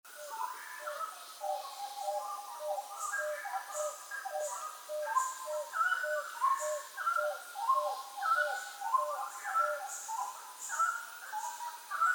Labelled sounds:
Tawny-bellied Screech Owl (Megascops watsonii)
- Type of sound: song
- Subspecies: usta
- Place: Chalalán Lodge, Parque Nacional Madidi, La Paz, Bolivia
- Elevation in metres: 360
- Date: 2023-11-02 04:12